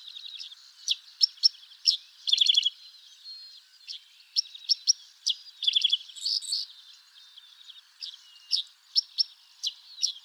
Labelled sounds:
Dickcissel (Spiza americana)